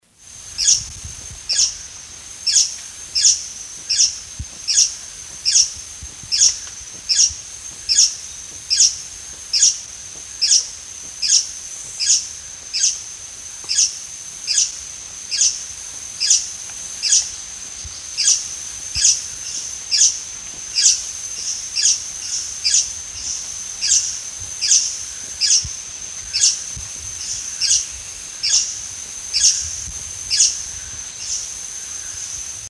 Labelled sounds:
White-whiskered Hermit (Phaethornis yaruqui)
- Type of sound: song
- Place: Pichincha: Río Pitsara and ridge 1 km NE Hda Francisco Rodríguez (=Asociación Calvas), Ecuador
- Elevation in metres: 650
- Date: 1994-11-20 10:30